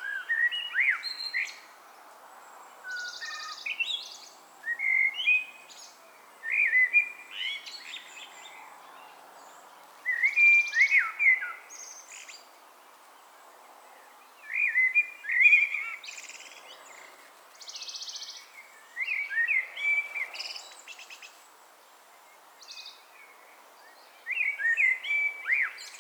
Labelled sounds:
Common Blackbird (Turdus merula)
- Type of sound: song